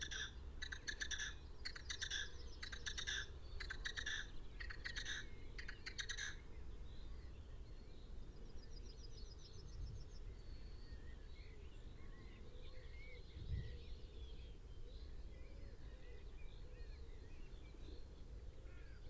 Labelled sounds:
Red-legged Partridge (Alectoris rufa)
- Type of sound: call
- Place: Ryedale District (near West Lutton), North Yorkshire, England, United Kingdom
- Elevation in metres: 100
- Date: 2018-04-03 05:43